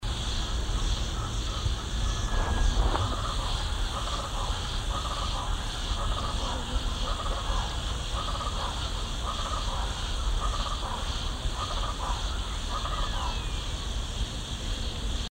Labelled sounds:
Speckled Chachalaca (Ortalis guttata)
- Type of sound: song
- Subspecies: guttata
- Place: Finca La Pradera, Parroquia Remolinos, Municipio Puerto Lopez, Meta, Colombia
- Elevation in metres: 400
- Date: 2000-04-17 18:00